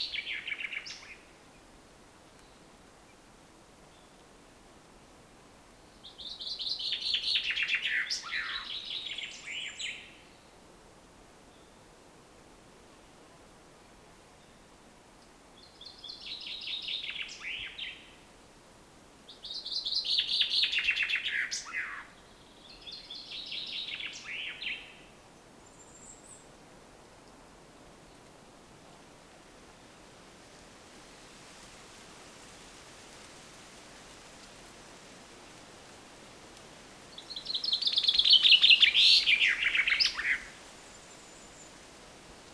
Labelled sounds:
Common Chaffinch (Fringilla coelebs)
- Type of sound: song